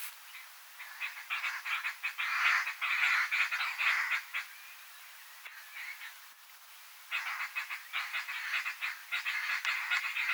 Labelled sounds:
Dusky Babbler (Turdoides tenebrosa)
- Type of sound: call